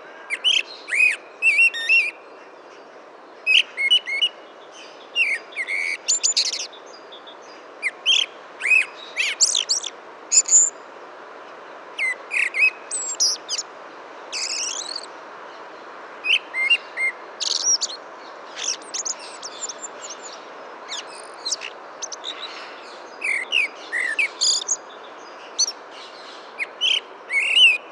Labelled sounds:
Common Blackbird (Turdus merula)
- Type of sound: song